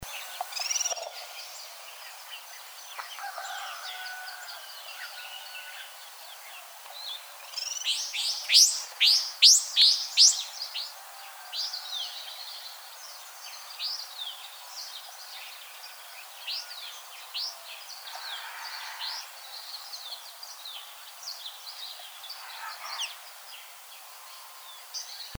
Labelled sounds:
Baglafecht Weaver (Ploceus baglafecht)
- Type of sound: call
- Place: Karatu, Manyara, Tanzania
- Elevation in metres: 1500
- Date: 2011-11-13 06:50